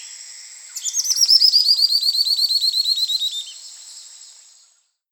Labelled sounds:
Grey Elaenia (Myiopagis caniceps)
- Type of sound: song
- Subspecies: cinerea
- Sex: male
- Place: Sani Lodge, Sucumbíos, Ecuador
- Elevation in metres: 240
- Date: 2019-06-15 09:30